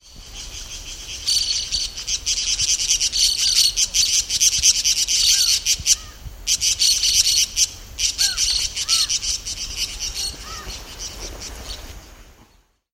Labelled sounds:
Golden-winged Parakeet (Brotogeris chrysoptera)
- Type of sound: flight call
- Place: Rio Grande forest reserve, Bolívar, Venezuela
- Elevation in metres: 160
- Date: 2013-02-01 00:00